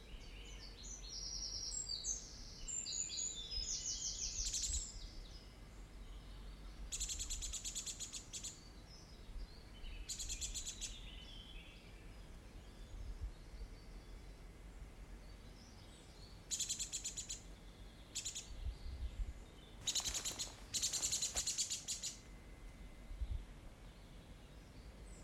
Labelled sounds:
Song Thrush (Turdus philomelos)
- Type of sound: alarm call